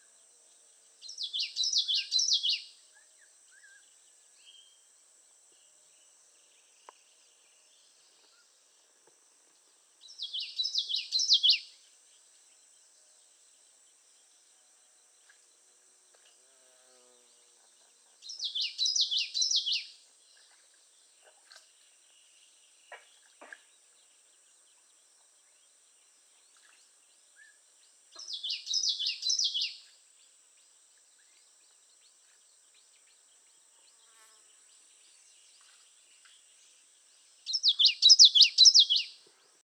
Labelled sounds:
Common Yellowthroat (Geothlypis trichas)
- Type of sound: song